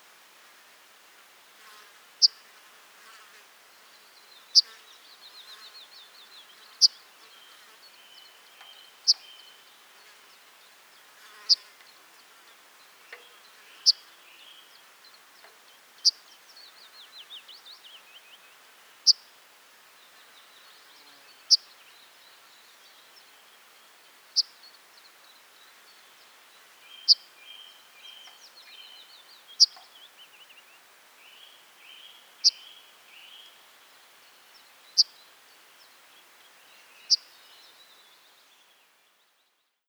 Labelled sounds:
Yellowhammer (Emberiza citrinella)
- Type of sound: call